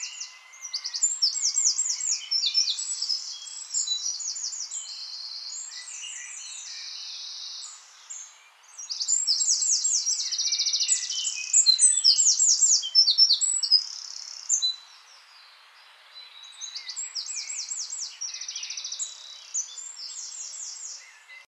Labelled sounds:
Eurasian Wren (Troglodytes troglodytes)
- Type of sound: song